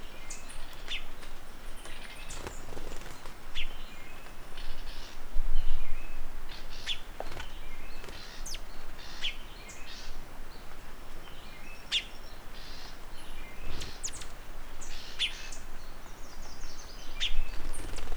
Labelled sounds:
Lemon-rumped Tanager (Ramphocelus icteronotus)
- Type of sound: call
- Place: Amagusa Reserve Pichincha, Ecuador
- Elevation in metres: 1300
- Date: 2023-11-17 14:39